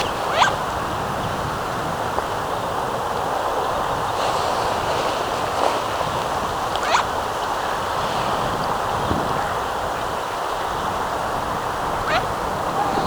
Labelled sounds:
Eurasian Teal (Anas crecca)
- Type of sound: call, "zuit" call
- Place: Skútustaðir, Northeastern Region, Iceland
- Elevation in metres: 280
- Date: 2018-07-31 06:00